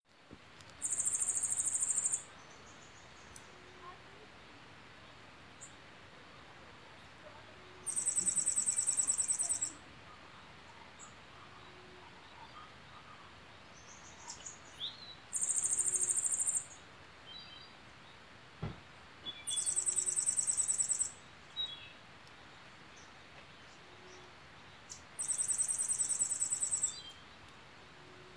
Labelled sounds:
Yellow-faced Grassquit (Tiaris olivaceus)
- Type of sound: call
- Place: Reserva La Romera, Sabaneta, Antioquia, Colombia
- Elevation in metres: 1900
- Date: 2018-03-25 08:15